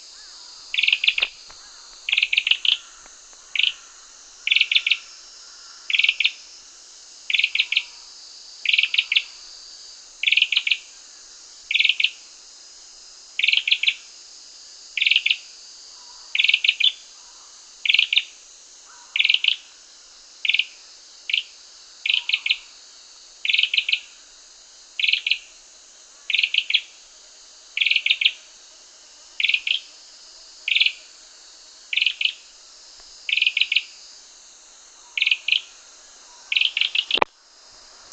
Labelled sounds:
Okinawa Robin (Larvivora namiyei)
- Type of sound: call